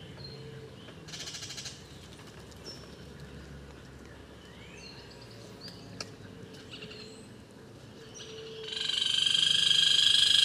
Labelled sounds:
Grey-crowned Woodpecker (Colaptes auricularis)